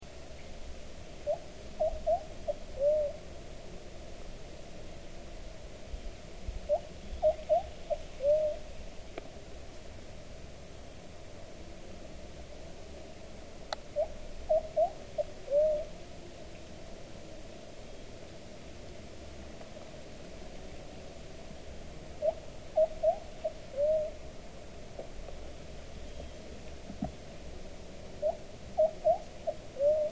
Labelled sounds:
Plumbeous Pigeon (Patagioenas plumbea)
- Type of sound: song
- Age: adult
- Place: Pico Caledônia, RJ, Brazil
- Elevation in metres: 1900
- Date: 2020-09-11 09:09